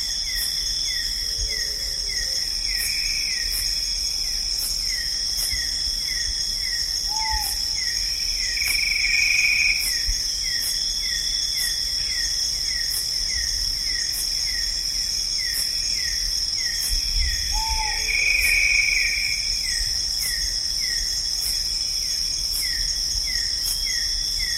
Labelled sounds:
Reddish Scops Owl (Otus rufescens)
- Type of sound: song